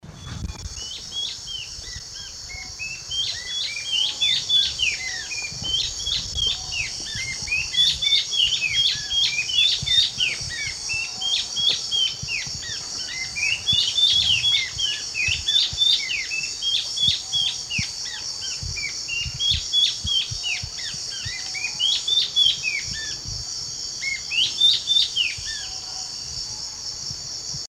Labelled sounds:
Amazonian Streaked Antwren (Myrmotherula multostriata)
- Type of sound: call
- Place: Orellana: 'Tiputini Biodiversity Station', Ecuador
- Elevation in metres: 235
- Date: 2003-04-15 09:20